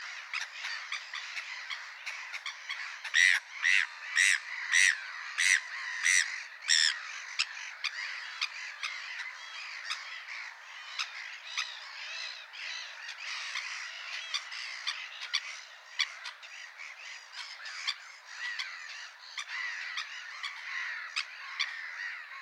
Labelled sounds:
Bonaparte's Gull (Chroicocephalus philadelphia)
- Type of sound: call, flight call
- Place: Storfjord, Troms, Norway
- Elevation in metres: 150
- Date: 2016-06-29 07:00